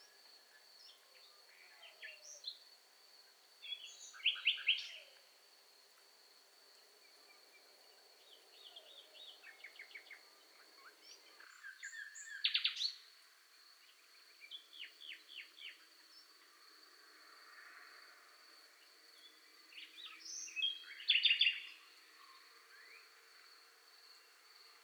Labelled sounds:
Common Nightingale (Luscinia megarhynchos)